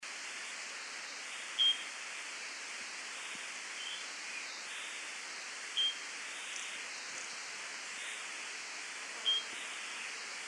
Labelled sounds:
Fiery-capped Manakin (Machaeropterus pyrocephalus)
- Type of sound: song
- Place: Rio Jamacá, Chapada dos Guimarães, Mato Grosso, Brazil
- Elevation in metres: 770
- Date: 1998-09-07 12:25
- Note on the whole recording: DCB 227-12A, wing sound in display at 2:30